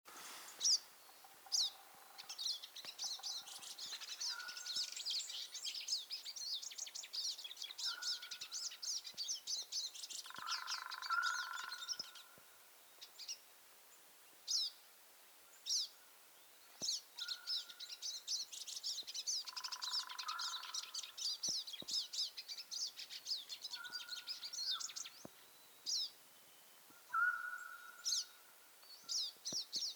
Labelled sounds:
Pine Siskin (Spinus pinus)
- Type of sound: call, song
- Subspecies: macropterus
- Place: La Corona Arriba, Sierra San Pedro Martir, Baja California, Mexico
- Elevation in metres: 2400
- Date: 2006-05-11
- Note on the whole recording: individual No 1, 2nd cut